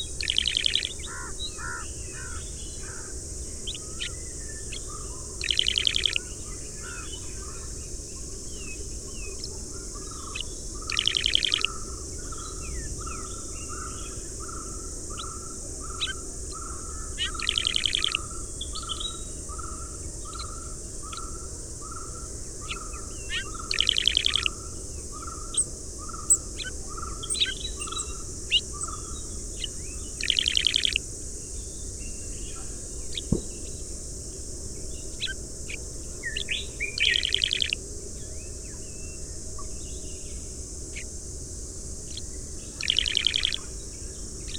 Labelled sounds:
Red-rumped Swallow (Cecropis daurica)
- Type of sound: song
- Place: Pilerne, Goa, India
- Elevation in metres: 50
- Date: 2010-05-12 09:30